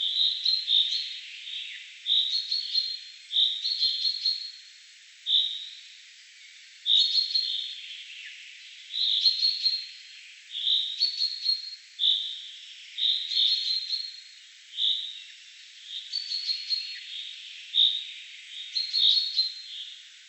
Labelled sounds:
Common Chaffinch (Fringilla coelebs)